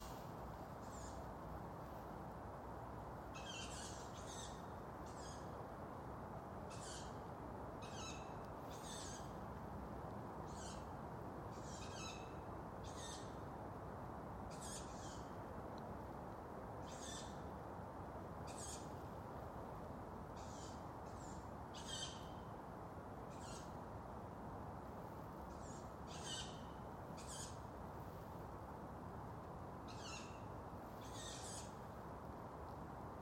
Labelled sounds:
Tawny Owl (Strix aluco)
- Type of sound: begging call
- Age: nestling
- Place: Solna, Solna Municipality, Stockholms län, Sweden
- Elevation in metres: 20
- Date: 2022-03-18 19:01